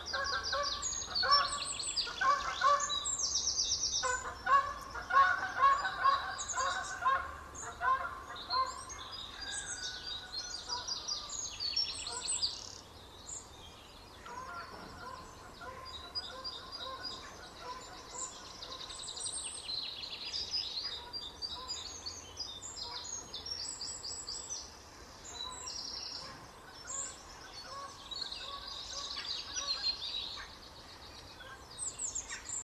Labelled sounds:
Canada Goose (Branta canadensis)
- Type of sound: flight call